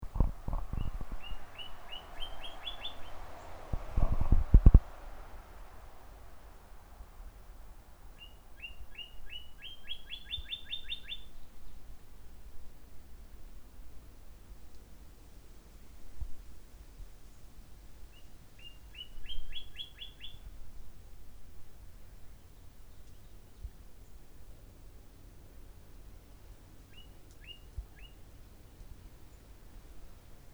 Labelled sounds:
Northern Cardinal (Cardinalis cardinalis)
- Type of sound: song
- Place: Ponce Inlet, Volusia County, Florida, United States
- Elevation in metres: 0
- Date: 2018-04-24 08:30
- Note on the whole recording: Recorded on a Tascam DR-05 using a Polsen SCL-1075 microphone, amplified slightly on GarageBand. Individual NOCA producing song from mid-story in evergreen shrub, another individual can be heard briefly in the background. Cloudy, light wind, high 60s/low 70s. Urban, sandy scrub/shrub environment (cars can be heard in background)